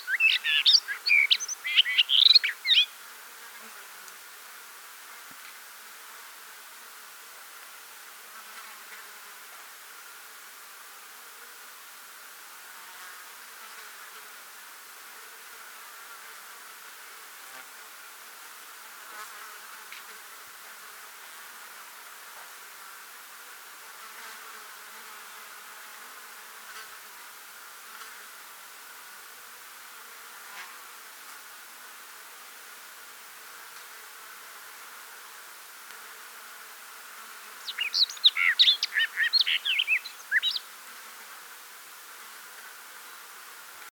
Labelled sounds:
Barred Warbler (Curruca nisoria)
- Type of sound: song